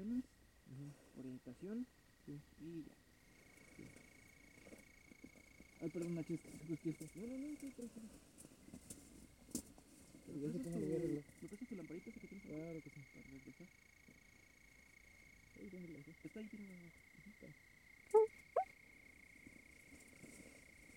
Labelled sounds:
Townsend's Shearwater (Puffinus auricularis)
- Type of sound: call